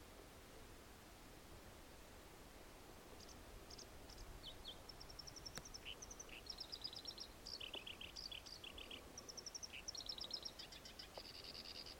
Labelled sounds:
Black-browed Reed Warbler (Acrocephalus bistrigiceps)
- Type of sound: song
- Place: Notsuke Peninsula, Hokkaido Prefecture, Japan
- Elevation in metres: 0
- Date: 2019-06-05 16:30
- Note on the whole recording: Thanks to Geoff Carey for correcting my recording, published as ? Middendorff's Grasshopper Warbler